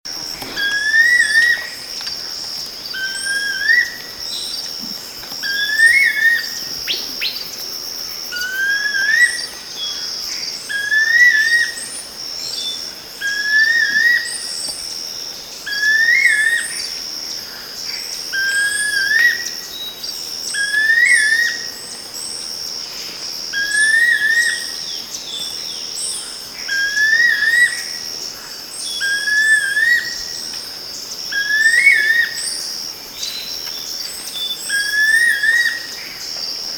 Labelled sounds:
Rufous-tailed Flatbill (Ramphotrigon ruficauda)
- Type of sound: song
- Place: Dekma, Santa Cruz, Bolivia
- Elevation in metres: 220
- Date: 2017-09-10 06:15